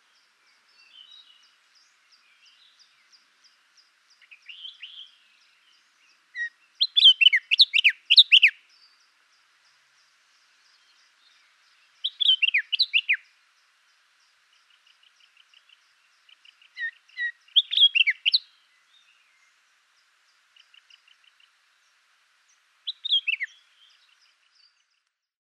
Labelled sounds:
Bush Blackcap (Sylvia nigricapillus)
- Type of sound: song